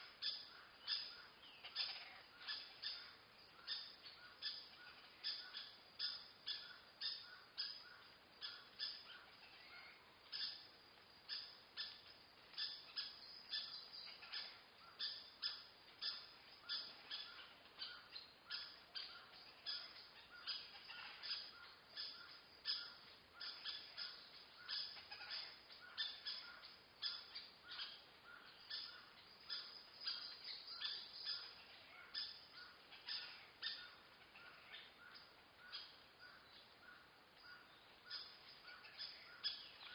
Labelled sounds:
Streaked Flycatcher (Myiodynastes maculatus)
- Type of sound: song